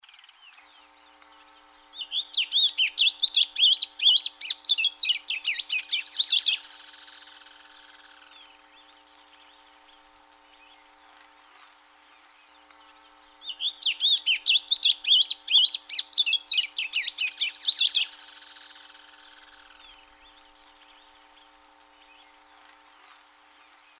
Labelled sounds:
Rusty-collared Seedeater (Sporophila collaris)
- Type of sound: song
- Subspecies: melanocephala
- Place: Mostardas, Mostardas, Rio Grande do Sul, Brazil
- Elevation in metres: 5
- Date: 2014-11-16 09:30
- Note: A dark morph of the Rusty-collared Seedeater